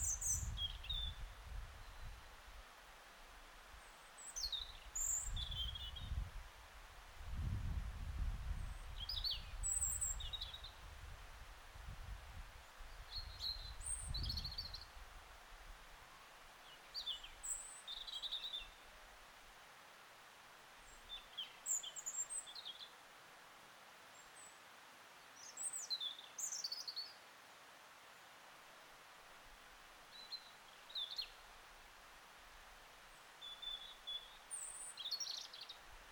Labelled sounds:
European Robin (Erithacus rubecula)
- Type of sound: song